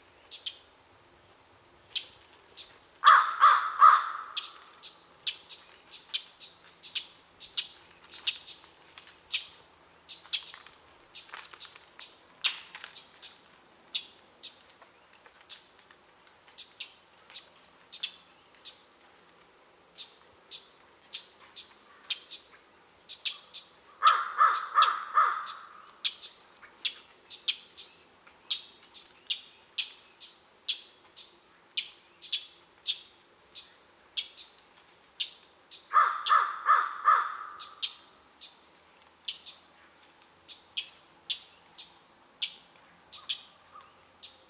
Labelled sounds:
Common Yellowthroat (Geothlypis trichas)
- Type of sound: call